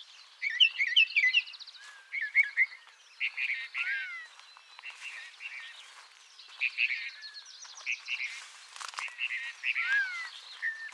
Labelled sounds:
Northern Mockingbird (Mimus polyglottos)
- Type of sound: song